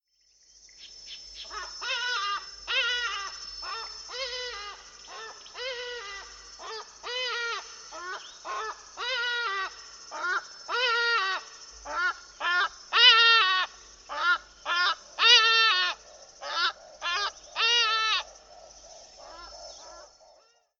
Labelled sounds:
Hadada Ibis (Bostrychia hagedash)
- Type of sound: call, flight call
- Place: Mbona Private Nature Reserve, Wartburg district, KwaZulu-Natal, South Africa
- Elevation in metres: 1300
- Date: 2011-12-24 18:30
- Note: A single bird calling as it left its perch from a tall tree close to the margin of afromontane mistbelt forest and flew away. Recording modified slightly, using high pass and low pass filtering, as well as slight amplification